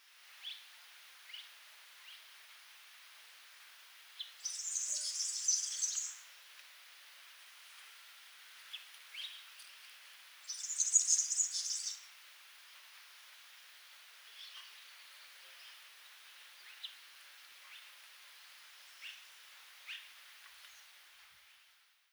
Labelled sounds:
Red-rumped Swallow (Cecropis daurica)
- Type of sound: call
- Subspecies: rufula
- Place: Oukaimeden (village), Marrakech-Tensift-Al Haouz, Morocco
- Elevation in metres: 2600
- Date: 2017-05-12 11:00
- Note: Two birds calling while flying around the village